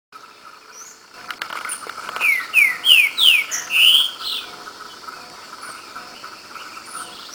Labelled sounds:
Green-winged Saltator (Saltator similis)
- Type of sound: call
- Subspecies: similis
- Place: Jundiaí, São Paulo, Brasil, Brazil
- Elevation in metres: 800
- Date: 2010-10-17 9:00